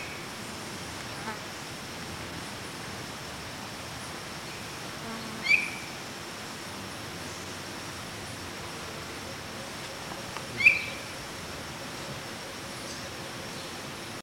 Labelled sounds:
Makira Starling (Aplonis dichroa)
- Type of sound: call